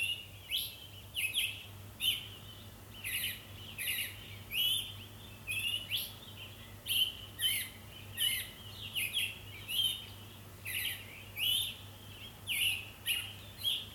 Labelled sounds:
Austral Thrush (Turdus falcklandii)
- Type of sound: song